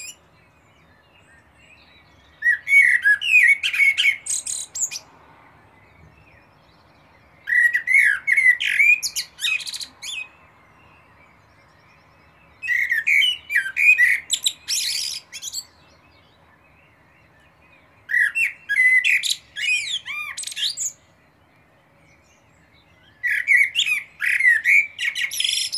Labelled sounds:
Common Blackbird (Turdus merula)
- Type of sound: song